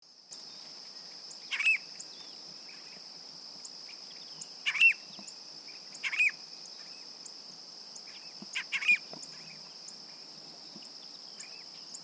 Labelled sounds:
Yellow-rumped Marshbird (Pseudoleistes guirahuro)
- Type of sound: alarm call
- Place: Água Clara, Mato Grosso do Sul, Brazil
- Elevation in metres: 320
- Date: 2013-11-07 07:00
- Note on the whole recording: FCF0854 - Fonoteca Casa da Floresta